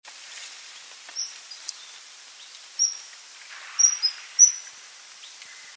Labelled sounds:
Half-collared Kingfisher (Alcedo semitorquata)
- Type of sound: call
- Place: Keurbooms River, South Africa
- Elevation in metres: 10
- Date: 2010-07-10 12:19